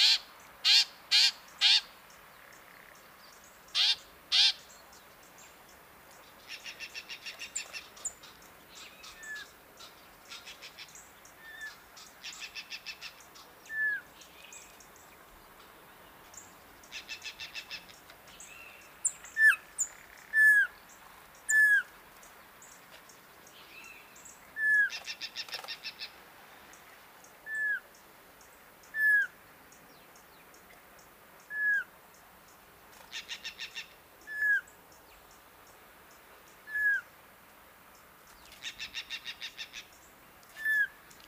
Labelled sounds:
Audubon's Oriole (Icterus graduacauda)
- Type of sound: call